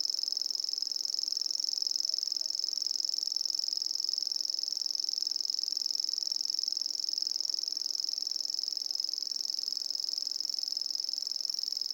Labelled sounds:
Common Grasshopper Warbler (Locustella naevia)
- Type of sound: song